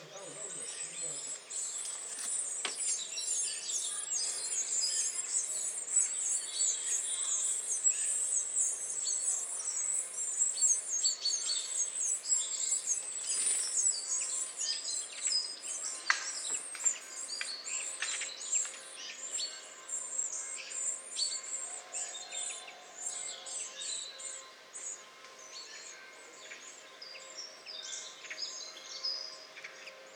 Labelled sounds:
Great Tit (Parus major)
- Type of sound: begging call
- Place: Ville-d'Avray, Hauts-de-Seine, Île-de-France, France
- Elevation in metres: 130
- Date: 2020-05-06 07:00